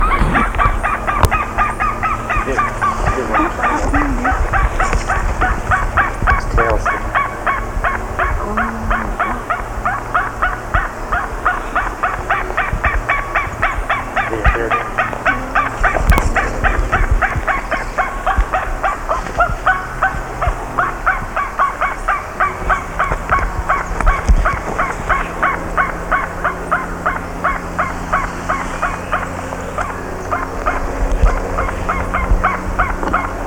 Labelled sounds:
Bearded Guan (Penelope barbata)
- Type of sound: alarm call
- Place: Parque Nacional Podocarpus, sector Cajanuma, Loja, Ecuador
- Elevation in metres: 3000
- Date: 1996-11-15
- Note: One bird